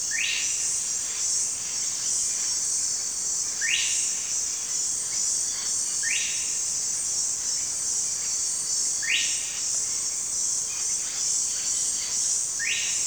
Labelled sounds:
Common Square-tailed Drongo (Dicrurus ludwigii)
- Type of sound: call